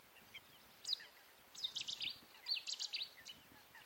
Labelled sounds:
Cetti's Warbler (Cettia cetti)
- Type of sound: song
- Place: Camargue Natural Regional Park (near Arles), Bouches-du-Rhône, Provence-Alpes-Côte d'Azur, France
- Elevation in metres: 0
- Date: 2019-04-07 12:00